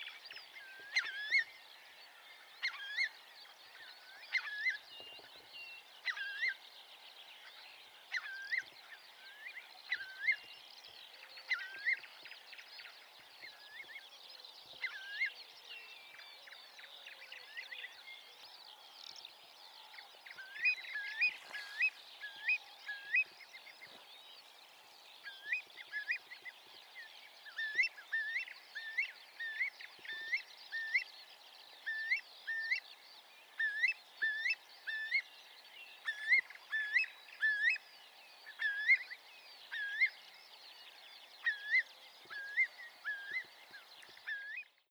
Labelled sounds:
Eurasian Curlew (Numenius arquata)
- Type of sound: alarm call